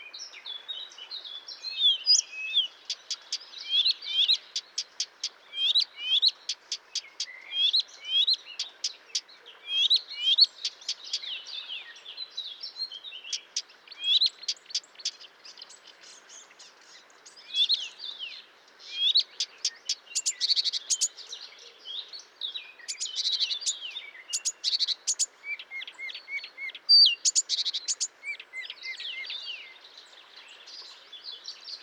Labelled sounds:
Blyth's Reed Warbler (Acrocephalus dumetorum)
- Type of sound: song